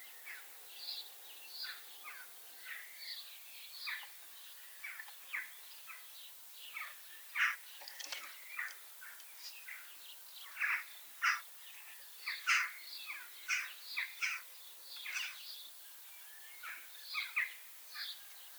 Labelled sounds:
Western Jackdaw (Coloeus monedula)